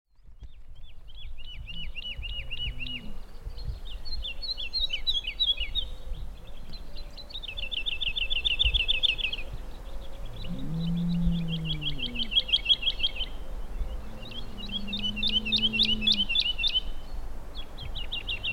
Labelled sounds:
Woodlark (Lullula arborea)
- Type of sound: song
- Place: sierra de Andujar, La Lancha (Andalucia), Spain
- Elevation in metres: 420
- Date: 2013-02-04